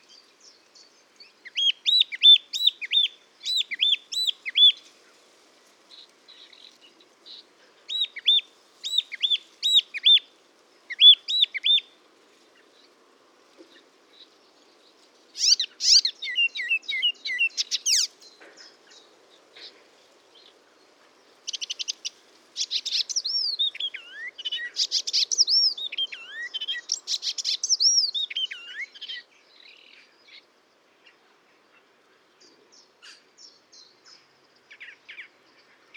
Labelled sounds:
Icterine Warbler (Hippolais icterina)
- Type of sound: song